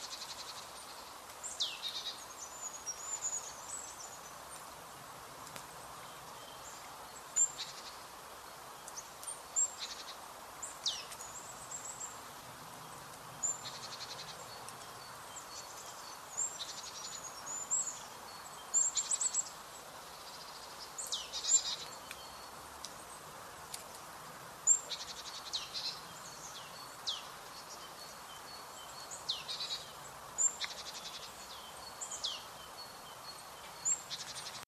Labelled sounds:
Marsh Tit (Poecile palustris)
- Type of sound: call